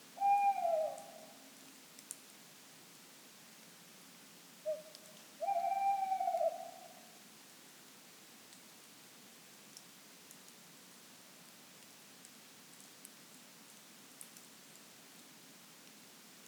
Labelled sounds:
Tawny Owl (Strix aluco)
- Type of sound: song